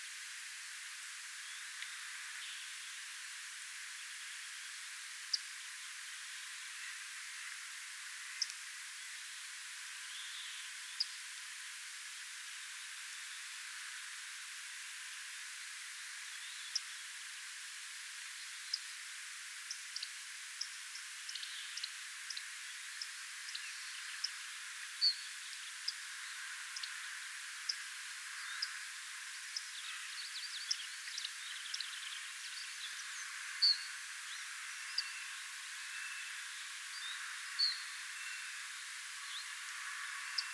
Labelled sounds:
Pine Bunting (Emberiza leucocephalos)
- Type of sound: call